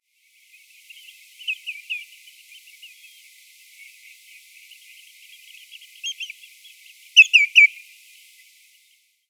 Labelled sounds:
Common Greenshank (Tringa nebularia)
- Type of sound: call
- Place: Helmsand, Elpersbüttel, Dithmarschen, Germany
- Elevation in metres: 0
- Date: 2013-10-13 18:46